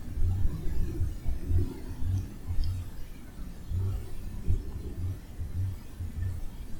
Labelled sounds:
Dusky Grouse (Dendragapus obscurus)
- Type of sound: low pitch boom
- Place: Black Canyon of the Gunnison NP--South Rim, Montrose County, Colorado, United States
- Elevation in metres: 2400
- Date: 2021-04-07 08:00